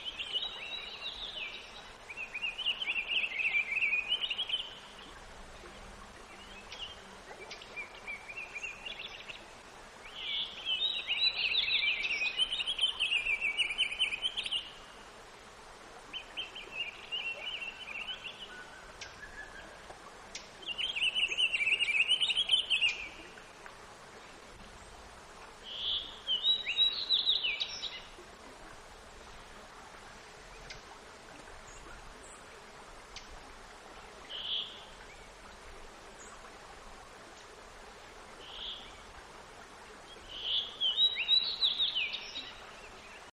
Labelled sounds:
Pine Grosbeak (Pinicola enucleator)
- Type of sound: song